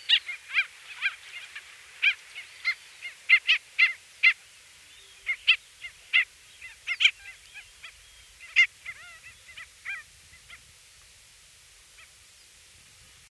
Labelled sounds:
White-backed Stilt (Himantopus melanurus)
- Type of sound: alarm call